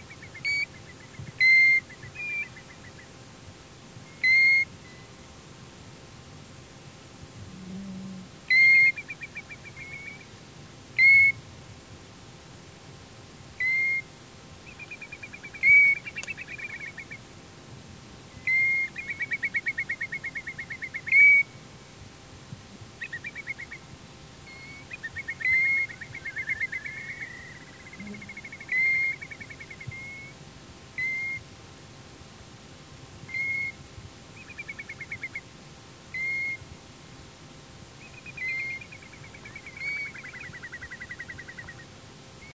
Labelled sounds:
European Golden Plover (Pluvialis apricaria)